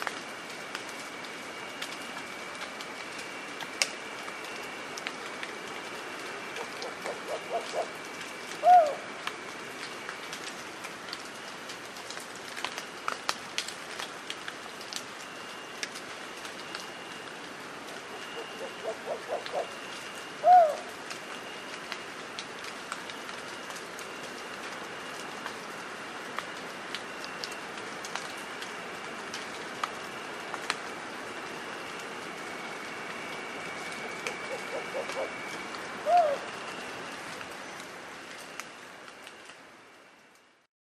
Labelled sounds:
Rufous-banded Owl (Strix albitarsis)
- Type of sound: song